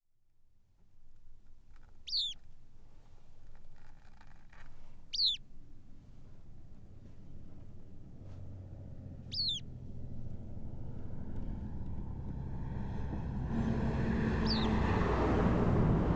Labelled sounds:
Puna Miner (Geositta punensis)
- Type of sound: alarm call, call
- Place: Agua Larga - Rio San Pedro - Región de Antofagasta, Chile
- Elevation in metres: 3800
- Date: 2019-04-05 01:30